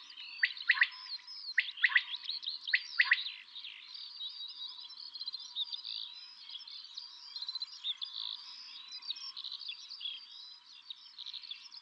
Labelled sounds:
Common Quail (Coturnix coturnix)
- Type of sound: song